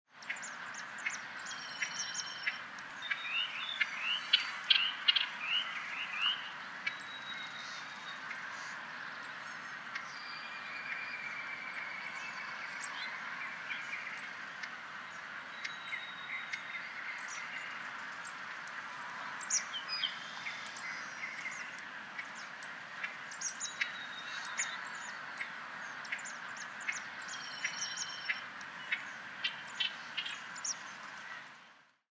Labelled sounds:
Ticking Doradito (Pseudocolopteryx citreola)
- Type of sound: song
- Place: Desembocadura del rio Maipo, V Región, Chile
- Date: 2018-12-07 07:00